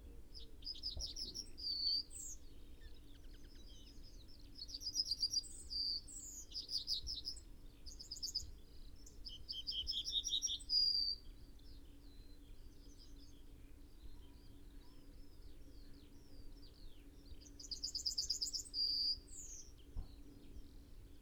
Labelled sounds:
Yellowhammer (Emberiza citrinella)
- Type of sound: song